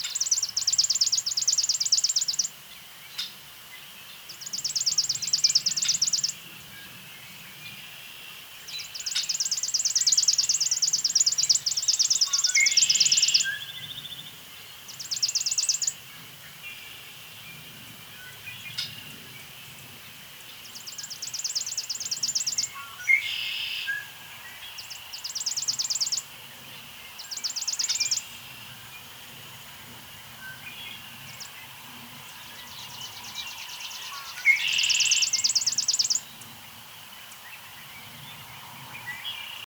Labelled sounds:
Chipping Sparrow (Spizella passerina)
- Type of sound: song